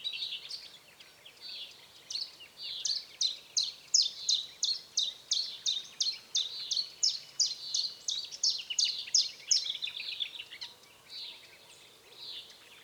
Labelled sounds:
Common Chiffchaff (Phylloscopus collybita)
- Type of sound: song